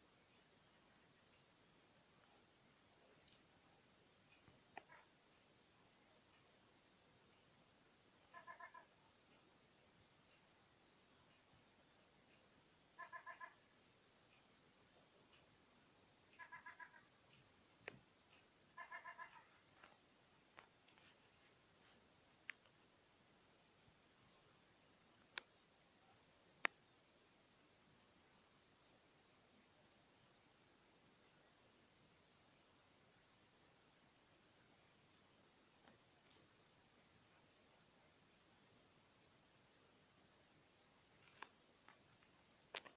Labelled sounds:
European Herring Gull (Larus argentatus)